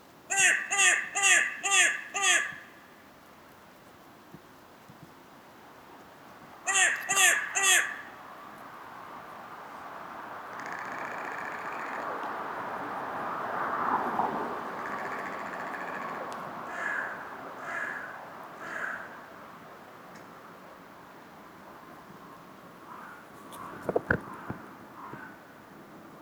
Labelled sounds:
Hooded Crow (Corvus cornix)
- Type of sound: call
- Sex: female
- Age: adult
- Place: Berlin-Kreuzberg, Mariannenplatz, Germany
- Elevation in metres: 40
- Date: 2023-09-09 07:29
- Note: Hooded Crow (Corvus cornix): A female Hooded crow ("L.C.") reports an intrusion in her territory and asks the intruder ("B.C.") to leave with two rattle sounds suffixed with a coo. Urban environment with maple, poplar, basswood and plane trees, and also some bushes and lawns. OM System LS-P5; Gain: 21 dB; NR: -16 dB; SNR-Quality: B (44 dB ISO / ITU). Weather: 19° C, light wind, fair sky